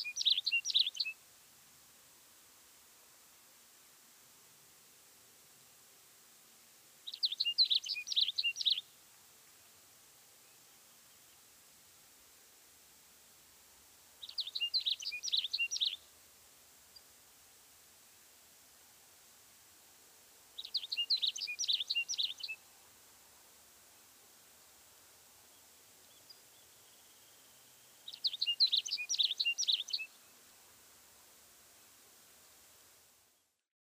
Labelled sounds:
Bell's Sparrow (Artemisiospiza belli)
- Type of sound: song